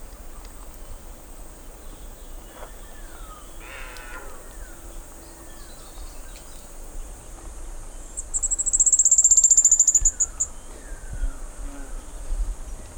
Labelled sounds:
Appert's Tetraka (Xanthomixis apperti)
- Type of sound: song